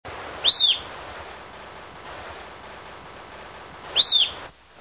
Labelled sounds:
Caribbean Elaenia (Elaenia martinica)
- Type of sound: call
- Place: Guanico State Forest (Route 334), Puerto Rico
- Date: 2002-01-14